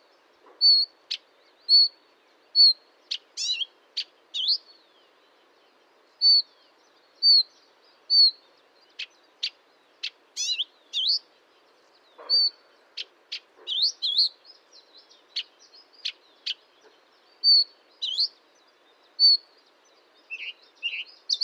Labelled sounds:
Blyth's Reed Warbler (Acrocephalus dumetorum)
- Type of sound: song